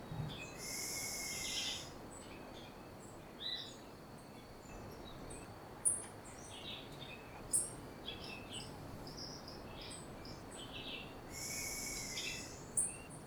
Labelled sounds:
Yellow-throated Woodpecker (Piculus flavigula)
- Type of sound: call
- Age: adult
- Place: São Sebastião, Praia da Juréia São Paulo-SP Brasil, Brazil
- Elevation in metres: 10
- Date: 2022-09-27 6:16
- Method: in the hand